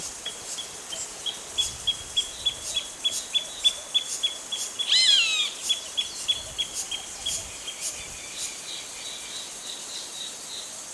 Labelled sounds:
Pearl Kite (Gampsonyx swainsonii)
- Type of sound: call
- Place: Campo Mourão, estado do Paraná., Brazil
- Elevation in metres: 500
- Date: 2015-02-21 18:00